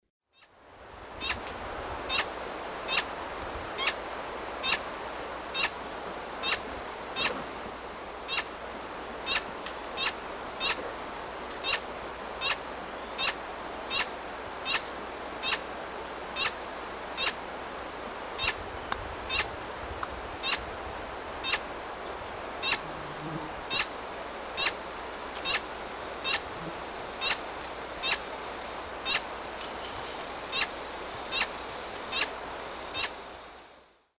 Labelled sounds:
Green Hermit (Phaethornis guy)
- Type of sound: song
- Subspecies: apicalis
- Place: Zamora-Chinchipe: Río Bombuscaro, Ecuador
- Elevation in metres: 1000